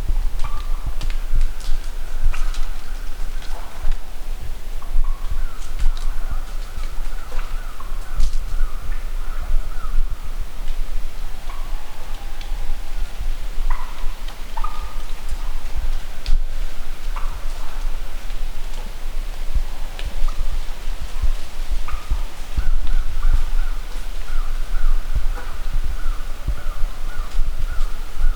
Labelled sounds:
Wild Turkey (Meleagris gallopavo)
- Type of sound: call